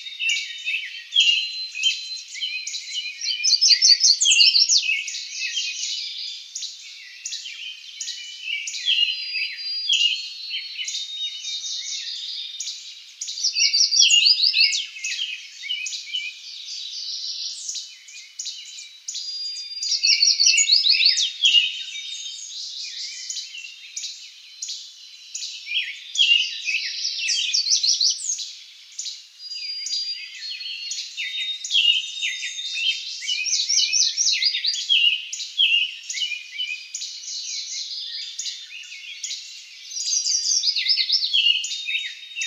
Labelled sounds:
American Yellow Warbler (Setophaga aestiva)
- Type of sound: song